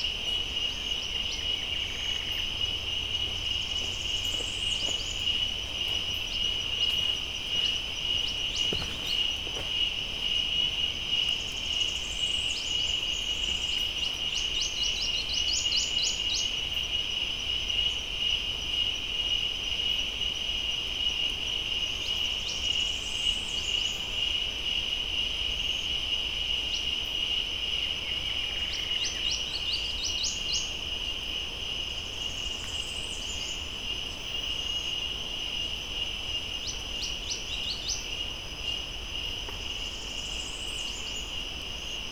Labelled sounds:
Plain Xenops (Xenops minutus)